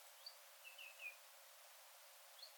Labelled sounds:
Common Greenshank (Tringa nebularia)
- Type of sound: flight call
- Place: Casei Gerola, Provincia di Pavia, Lombardia, Italy
- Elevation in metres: 70
- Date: 2020-10-29 12:53